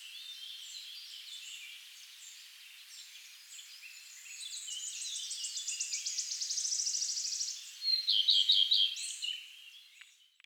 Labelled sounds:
Common Redstart (Phoenicurus phoenicurus)
- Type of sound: song